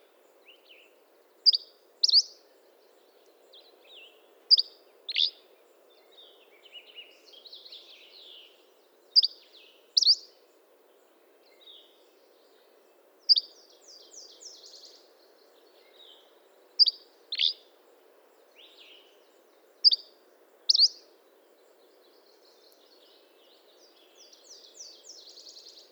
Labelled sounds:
American Dusky Flycatcher (Empidonax oberholseri)
- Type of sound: song